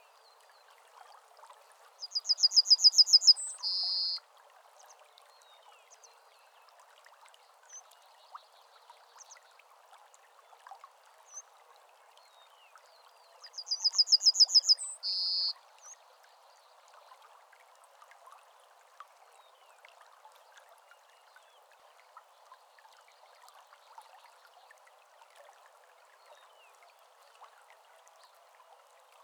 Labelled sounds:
Pine Bunting (Emberiza leucocephalos)
- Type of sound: song